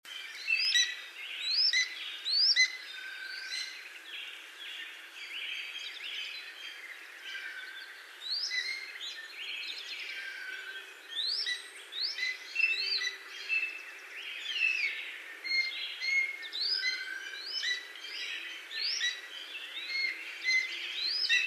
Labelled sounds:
Blue Jay (Cyanocitta cristata)
- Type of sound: call
- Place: Lower Moreland (near Huntingdon Valley), Montgomery, Pennsylvania, United States
- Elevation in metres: 40
- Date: 2012-04-07 07:30